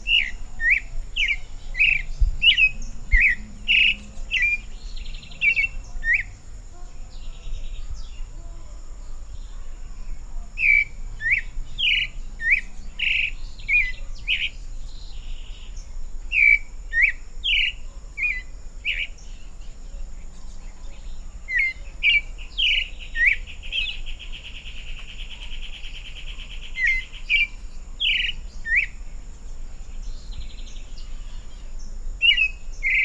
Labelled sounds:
Creamy-bellied Thrush (Turdus amaurochalinus)
- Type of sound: song